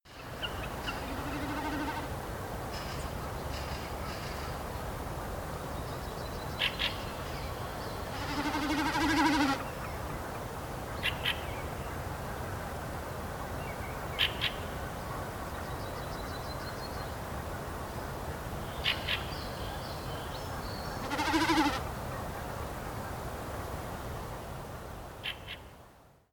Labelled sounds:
Common Snipe (Gallinago gallinago)
- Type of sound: display flight, song
- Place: Ruotila, Kouvola, Kymenlaakso, Finland
- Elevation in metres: 40
- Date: 2017-05-13 05:25